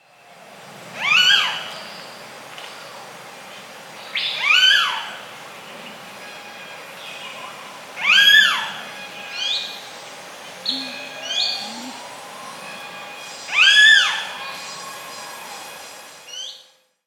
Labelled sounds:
Banded Broadbill (Eurylaimus javanicus)
- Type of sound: call
- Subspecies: friedmanni
- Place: near Haew Suwat Waterfall, Khao Yai National Park, Thailand
- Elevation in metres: 650
- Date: 2016-04-26 17:30